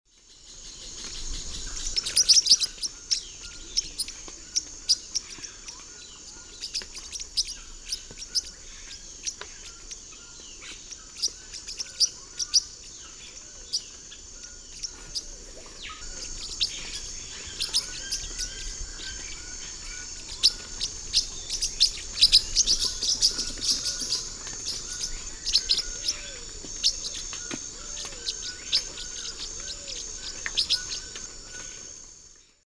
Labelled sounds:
Riparian Parrotlet (Forpus crassirostris)
- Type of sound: call
- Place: Sucumbíos: 'Sacha Lodge', n bank Río Napo, Ecuador
- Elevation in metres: 220
- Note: Moore et al. 2013: Bird Sounds of Ecuador DVD Perched and taking off. Edited